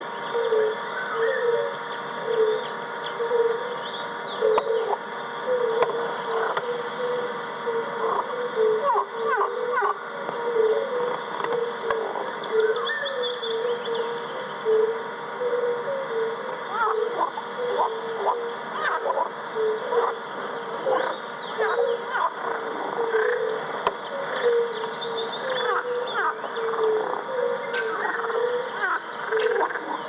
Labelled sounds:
Eurasian Golden Oriole (Oriolus oriolus)
- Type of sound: song
- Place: Sosnovka, Russian Federation
- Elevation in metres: 100
- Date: 1991-06-15
- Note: Old record on Cassette Player